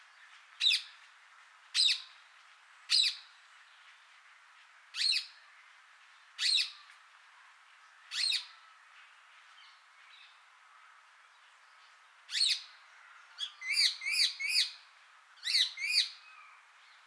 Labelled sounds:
Rose-ringed Parakeet (Psittacula krameri)
- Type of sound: call
- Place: Botanical school, Jardin des Plantes, Paris, Île-de-France, France
- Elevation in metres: 40
- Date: 2019-05-15 15:30
- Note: Bird calling from a tree in a public park. Distance: <5m Edits: -6dB high-pass filter at 1500Hz, +5dB amplification Equipment: Sennheiser ME66/K6, Rycote Windjammer, Tascam DR-05